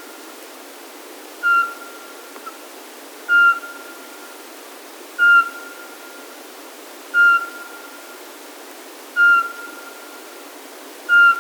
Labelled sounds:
Eurasian Pygmy Owl (Glaucidium passerinum)
- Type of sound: song